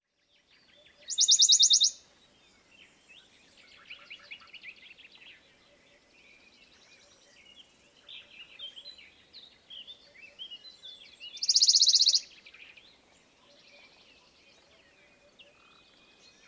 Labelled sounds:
Western Bonelli's Warbler (Phylloscopus bonelli)
- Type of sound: song
- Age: adult
- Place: Tierra de Tábara (near Escober de Tábara), Zamora, Castilla y León, Spain
- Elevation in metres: 800
- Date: 2023-05-05 08:00